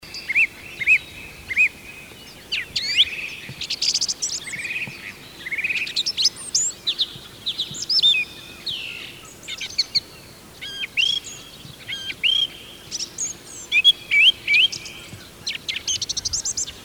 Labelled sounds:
Song Thrush (Turdus philomelos)
- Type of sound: song
- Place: Hallands Väderö, Sweden
- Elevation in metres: 5
- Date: 2010-05-28 06:00